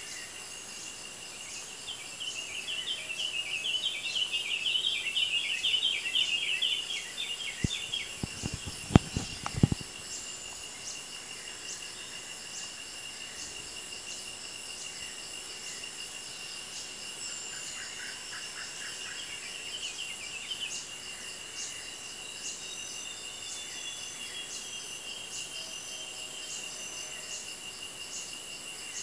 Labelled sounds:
Grey Longbill (Macrosphenus concolor)
- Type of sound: song